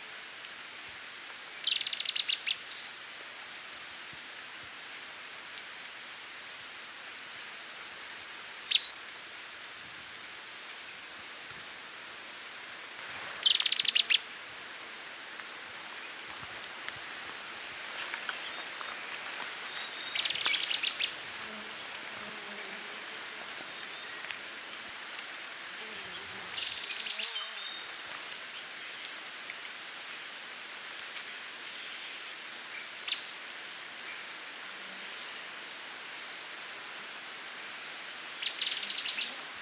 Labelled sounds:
Minas Gerais Tyrannulet (Phylloscartes roquettei)